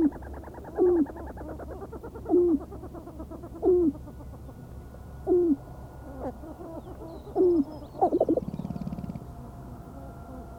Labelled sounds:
Sharp-tailed Grouse (Tympanuchus phasianellus)